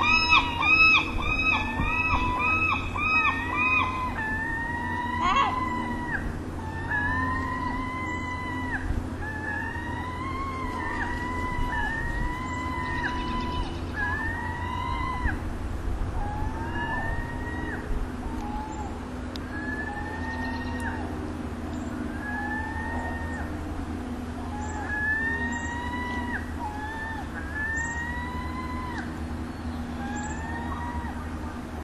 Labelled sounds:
Glaucous-winged Gull (Larus glaucescens)
- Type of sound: call